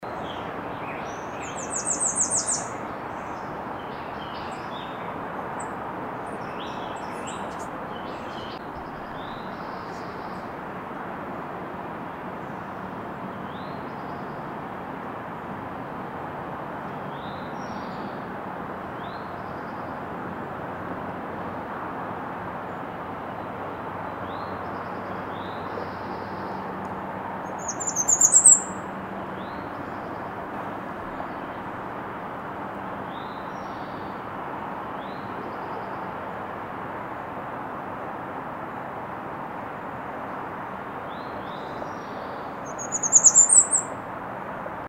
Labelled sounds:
Cape May Warbler (Setophaga tigrina)
- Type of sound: song
- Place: Sharp's Ridge Memorial Park, Knoxville, Tennessee, United States
- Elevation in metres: 400
- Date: 2013-05-20 10:30